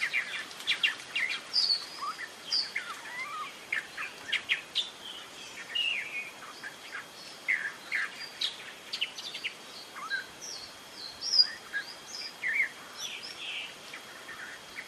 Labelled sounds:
Long-tailed Mockingbird (Mimus longicaudatus)